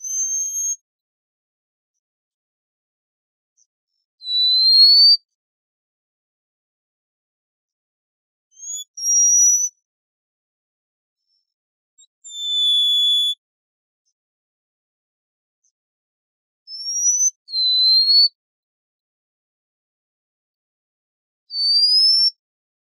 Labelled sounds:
Short-clawed Lark (Certhilauda chuana)
- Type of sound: song